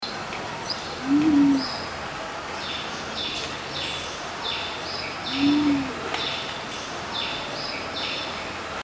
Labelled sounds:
Sri Lanka Wood Pigeon (Columba torringtoniae)
- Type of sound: call
- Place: Welimada, Badulla, Uva Province, Sri Lanka
- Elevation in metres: 1100
- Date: 2014-12-18